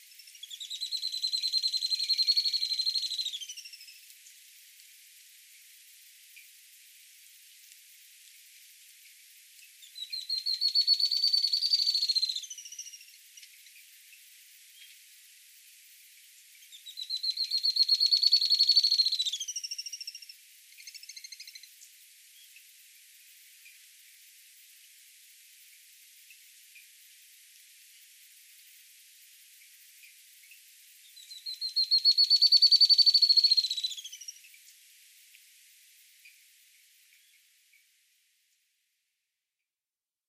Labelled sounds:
Itatiaia Spinetail (Asthenes moreirae)
- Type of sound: song